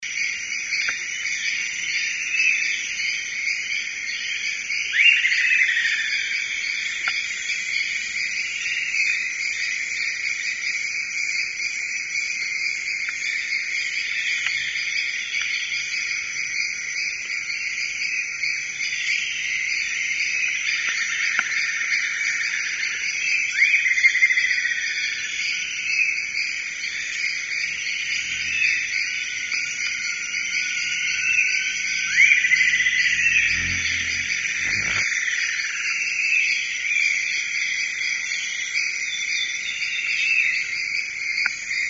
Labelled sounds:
Curve-billed Scythebill (Campylorhamphus procurvoides)
- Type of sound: song
- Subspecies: multostriatus
- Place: Tapajos National Forest, Bacia 363, Santarém, PA, Brazil
- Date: 2011-01-24 06:46
- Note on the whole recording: Projeto Amazônia Sustentável. Bird not seen